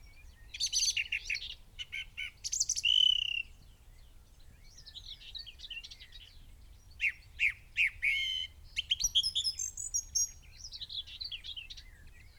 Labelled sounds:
Song Thrush (Turdus philomelos)
- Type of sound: song